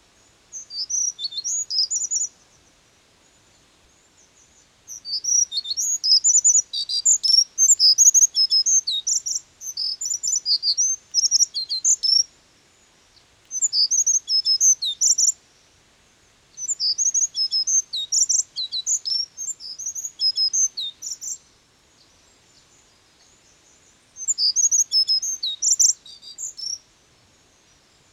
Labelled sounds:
Plumbeous Water Redstart (Phoenicurus fuliginosus)
- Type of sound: song